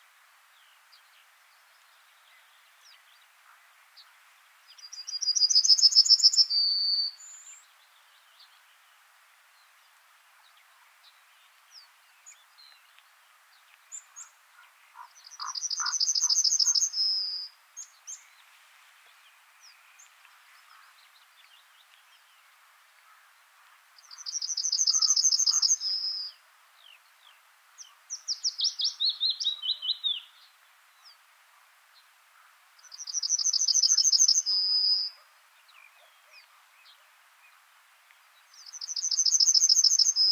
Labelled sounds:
Yellowhammer (Emberiza citrinella)
- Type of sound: song